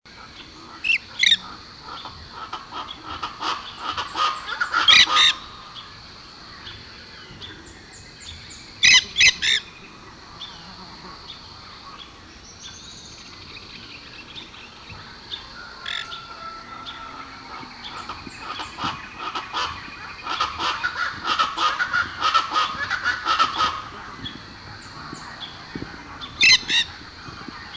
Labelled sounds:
Dusky-headed Parakeet (Aratinga weddellii)
- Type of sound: call
- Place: Reserva Extrativista Alto Juruá. Foz do Breu, Brazil
- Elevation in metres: 240
- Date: 1999-09-11 07:10
- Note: Edge of humid forest - single bird, left behind after others flew off